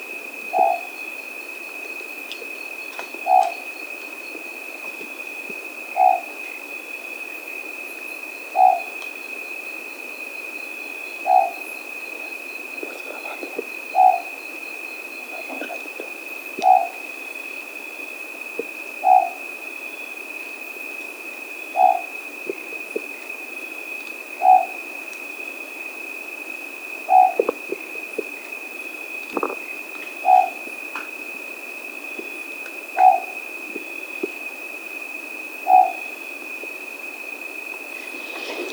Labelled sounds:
Long-whiskered Owlet (Xenoglaux loweryi)
- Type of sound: song
- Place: Yambrasbamba District (near Yambrasbamba), Bongará Province, Amazonas, Peru
- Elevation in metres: 2200
- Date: 2023-03-11 19:30